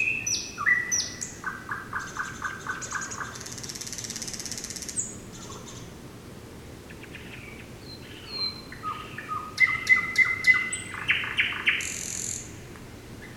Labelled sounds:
Thrush Nightingale (Luscinia luscinia)
- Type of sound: song